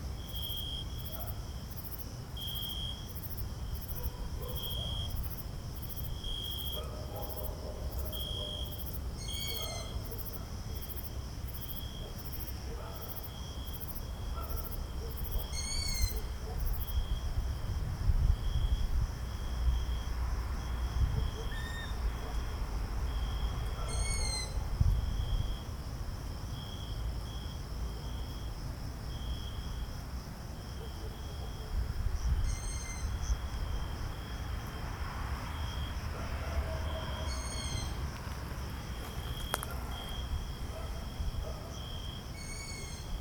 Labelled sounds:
Long-eared Owl (Asio otus)